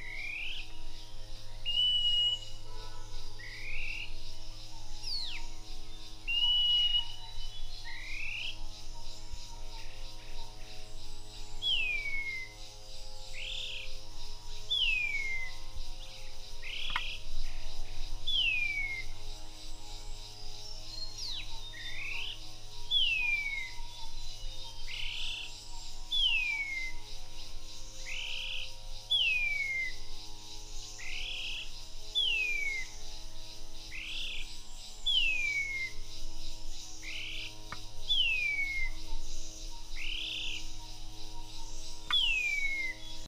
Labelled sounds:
Streaked Wren-Babbler (Gypsophila brevicaudata)
- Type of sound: call